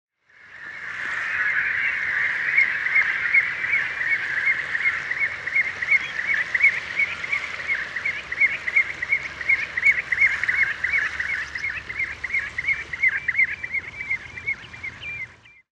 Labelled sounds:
Common Ringed Plover (Charadrius hiaticula)